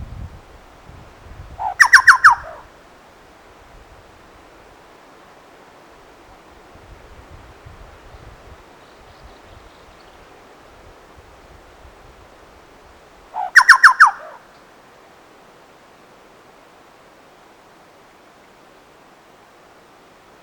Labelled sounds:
Chucao Tapaculo (Scelorchilus rubecula)
- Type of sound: song